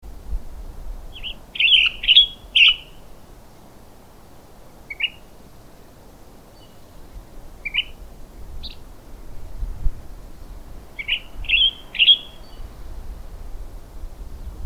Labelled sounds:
Western Tanager (Piranga ludoviciana)
- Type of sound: song
- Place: Geneva, Jefferson County, Oregon, United States
- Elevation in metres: 850
- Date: 2018-06-09 10:36